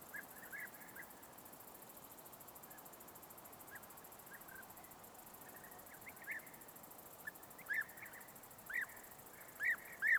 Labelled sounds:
European Bee-eater (Merops apiaster)